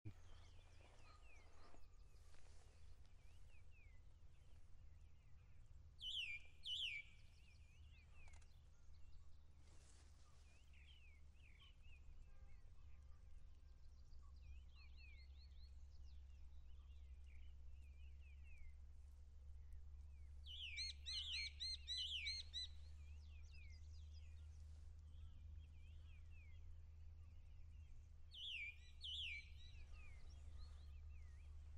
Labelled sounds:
Snowy-cheeked Laughingthrush (Ianthocincla sukatschewi)
- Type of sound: call, song
- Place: Baxi forest, nr RuoErGai (lower section) Sichuan, China
- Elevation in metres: 3100
- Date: 2016-05-26 08:30
- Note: I believe that the call uttered simultaneously with the second song phrase (0:20) is from an unseen second individual. The singing bird was unusually perched in full view atop dense c. 1 m-tall scrub